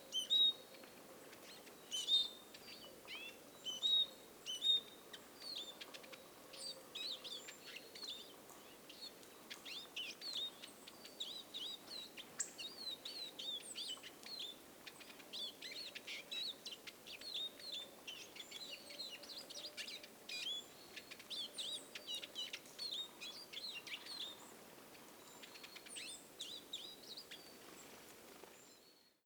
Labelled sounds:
Eurasian Siskin (Spinus spinus)
- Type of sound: call